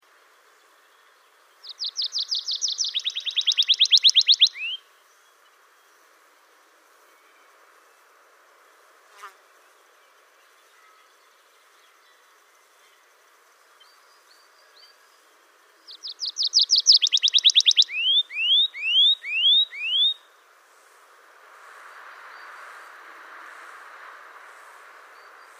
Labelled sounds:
Tree Pipit (Anthus trivialis)
- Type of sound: song
- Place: La Masella, Catalunya, Spain
- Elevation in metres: 1500
- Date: 2012-07-08 10:11